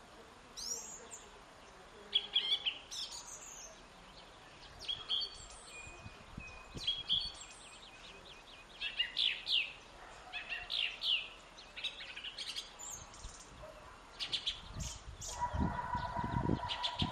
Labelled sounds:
Song Thrush (Turdus philomelos)
- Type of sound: song